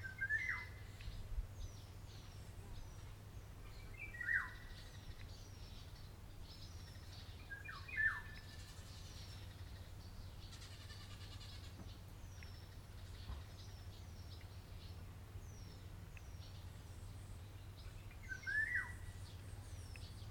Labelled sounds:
Eurasian Golden Oriole (Oriolus oriolus)
- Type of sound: song